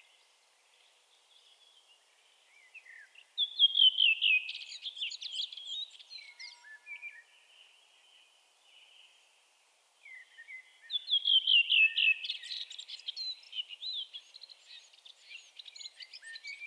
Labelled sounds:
Redwing (Turdus iliacus)
- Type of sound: song